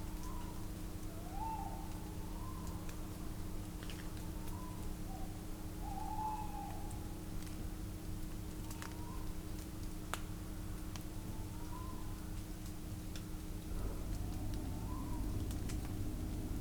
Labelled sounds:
Tawny Owl (Strix aluco)
- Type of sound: call